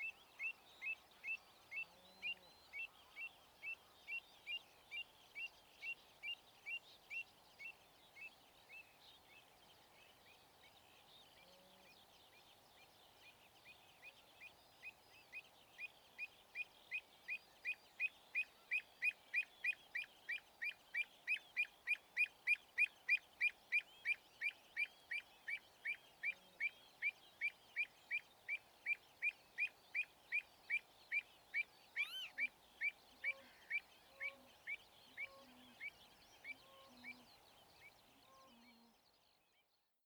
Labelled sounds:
Pied Avocet (Recurvirostra avosetta)
- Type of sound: alarm call